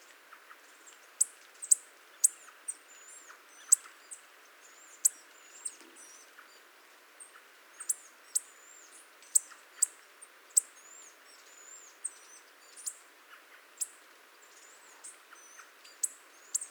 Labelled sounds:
Pardusco (Nephelornis oneilli)
- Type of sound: call